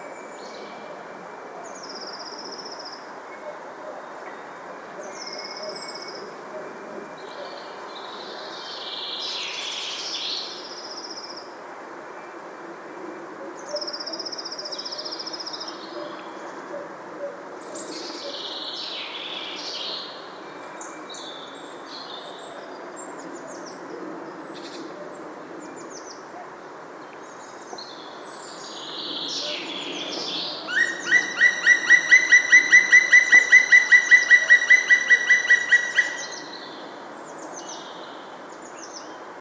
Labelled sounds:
Black Woodpecker (Dryocopus martius)
- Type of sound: Advertising-call